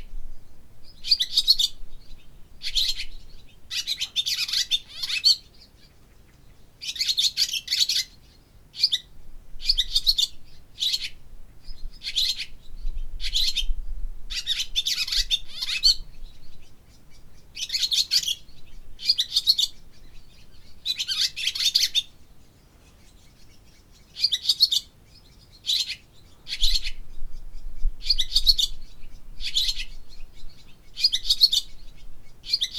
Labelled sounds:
Barn Swallow (Hirundo rustica)
- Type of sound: call